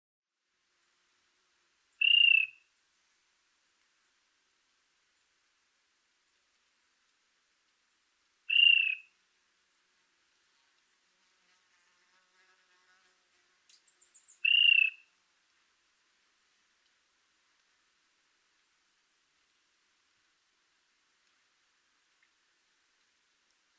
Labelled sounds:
Perija Antpitta (Grallaria saltuensis)
- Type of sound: call
- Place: Páramo de Sabana Rubia, Perija, Cesar, Colombia
- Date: 2021-11-11 07:00